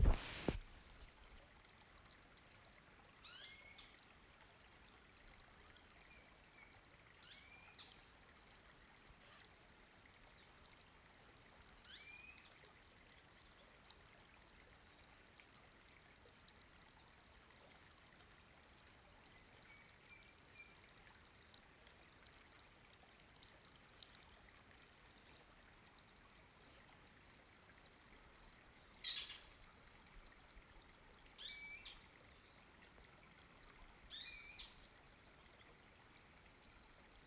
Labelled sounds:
Eared Quetzal (Euptilotis neoxenus)
- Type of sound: call
- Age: adult
- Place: Douglas, Cochise County, Arizona, United States
- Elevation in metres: 1900
- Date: 2020-08-29 07:30
- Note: No modification. Cypress-pine riparian canyon bottom. Pair traveling together in pre-nesting behavior. Not sure which was giving these calls